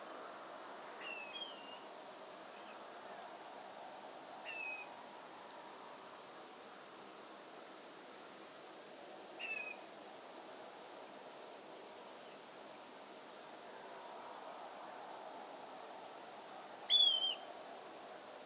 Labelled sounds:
Grey Plover (Pluvialis squatarola)
- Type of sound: call, flight call, nocturnal flight call
- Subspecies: squatarola
- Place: Knott End-on-Sea, Fylde, Lancashire, England, United Kingdom
- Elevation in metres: 0
- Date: 2019-09-20 04:40